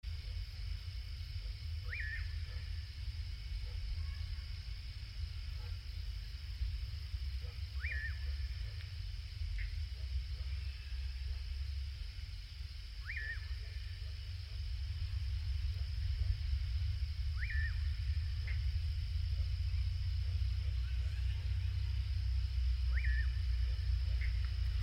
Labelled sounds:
Pauraque (Nyctidromus albicollis)
- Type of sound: song
- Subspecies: derbyanus
- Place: Blumenau, Blumenau, Santa Catarina, Brazil
- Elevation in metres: 220
- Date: 2021-08-21 20:00